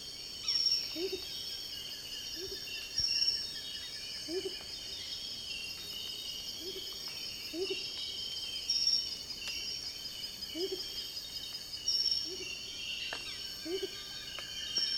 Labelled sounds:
Amazonian Motmot (Momotus momota)